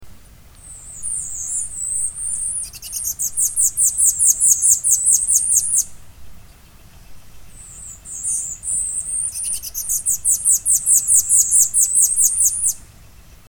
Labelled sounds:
Tanager Finch (Oreothraupis arremonops)
- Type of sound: song
- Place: Mindo Cloudforest Reserve, San Tadeo, Pichincha, Ecuador
- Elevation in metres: 2200
- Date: 2009-10-25 7:00